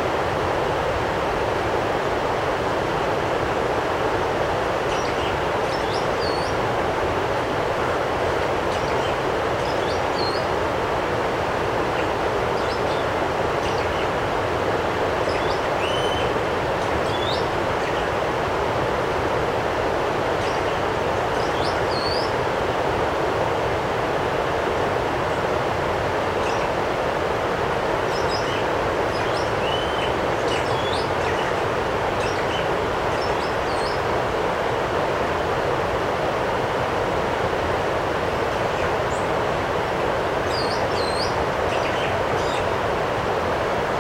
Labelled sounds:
Red-bellied Grackle (Hypopyrrhus pyrohypogaster)
- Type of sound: song